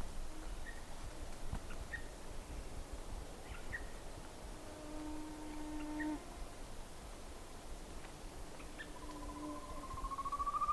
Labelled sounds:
Rufous-tailed Antthrush (Chamaeza ruficauda)
- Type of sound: Song